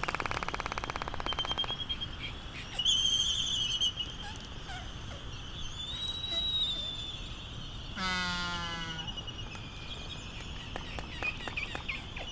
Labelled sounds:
Laysan Albatross (Phoebastria immutabilis)